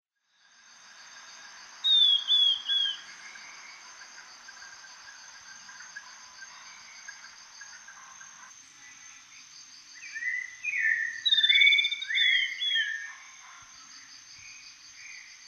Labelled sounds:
Chestnut-crowned Becard (Pachyramphus castaneus)
- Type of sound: call, song
- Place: Casa Maria, Carabobo, Venezuela
- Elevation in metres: 800
- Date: 2007-07-26